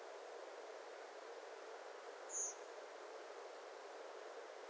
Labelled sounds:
Redwing (Turdus iliacus)
- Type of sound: flight call, nocturnal flight call
- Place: Arrondissement de Caen (near Feuguerolles-Bully), Calvados, Normandie, France
- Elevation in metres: 60
- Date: 2024-02-28 03:50